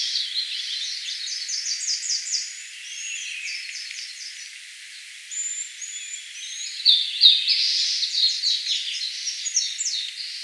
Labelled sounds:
Streak-headed Antbird (Drymophila striaticeps)
- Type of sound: song